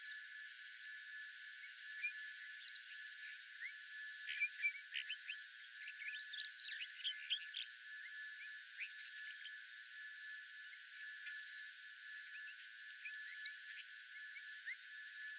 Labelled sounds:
Lark Bunting (Calamospiza melanocorys)